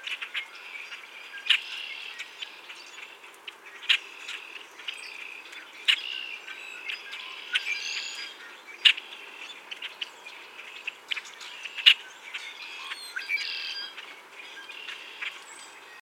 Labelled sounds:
Common Grackle (Quiscalus quiscula)